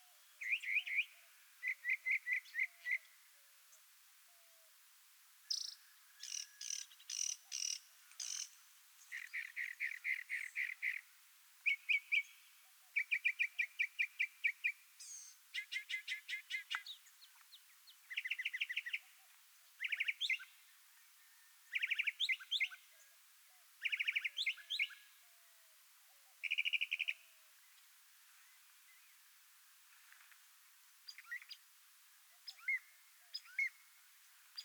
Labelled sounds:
Northern Mockingbird (Mimus polyglottos)
- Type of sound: song